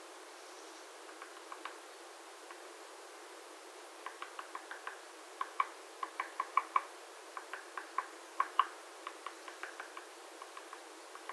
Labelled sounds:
Great Spotted Woodpecker (Dendrocopos major)